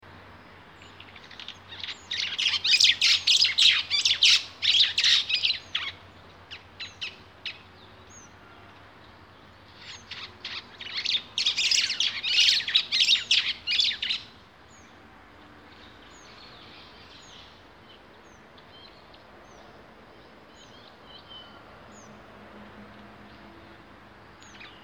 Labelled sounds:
White-browed Sparrow-Weaver (Plocepasser mahali)
- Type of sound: call, song
- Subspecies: melanorhynchus
- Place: Wildebeast Camp, Nairobi, Kenya
- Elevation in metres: 1800
- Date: 2018-11-19 06:30